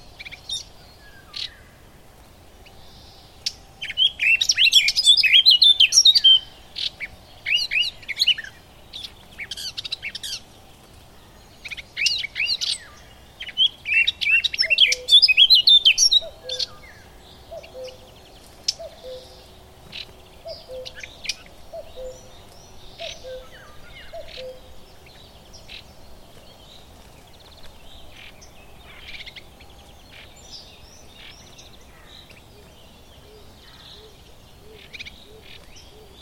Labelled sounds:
Eurasian Blackcap (Sylvia atricapilla)
- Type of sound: song